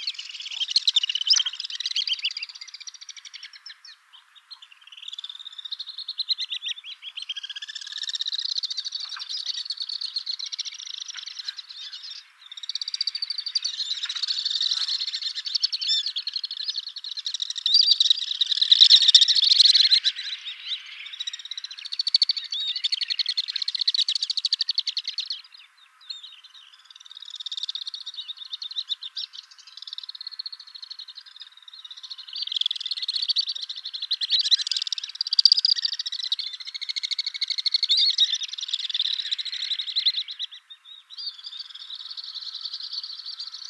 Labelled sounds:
Alpine Swift (Tachymarptis melba)
- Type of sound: flight call